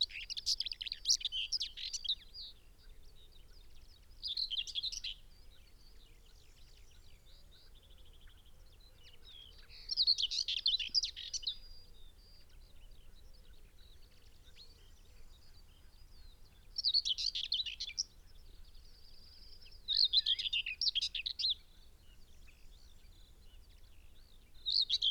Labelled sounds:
Common Whitethroat (Curruca communis)
- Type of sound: song